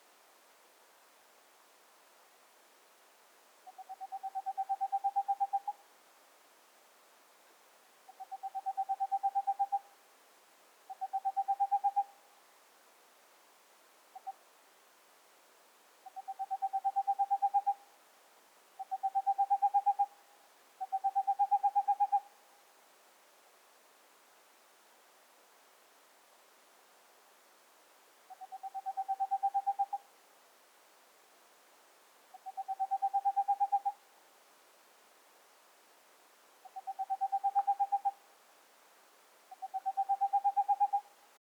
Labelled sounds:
Boreal Owl (Aegolius funereus)
- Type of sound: song